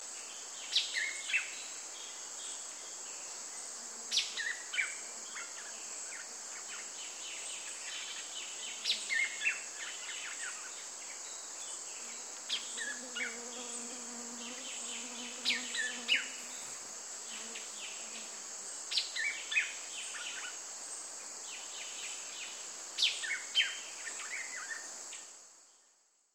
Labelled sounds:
Yellow-lored Bristlebill (Bleda notatus)
- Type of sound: song
- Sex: male
- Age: adult
- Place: Mikongo, Lope, Ogooué-Ivindo, Gabon
- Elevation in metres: 420
- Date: 2024-02-12 16:00